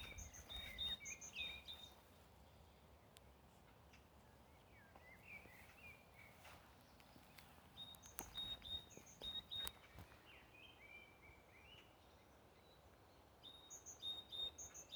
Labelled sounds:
Great Tit (Parus major)
- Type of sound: song